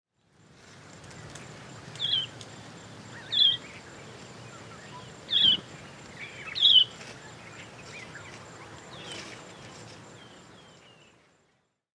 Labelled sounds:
Cape White-eye (Zosterops virens)
- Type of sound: call
- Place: Makhado Local Municipality (near Louis Trichardt), Vhembe District Municipality, Limpopo, South Africa
- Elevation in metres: 1100
- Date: 2023-09-02 16:30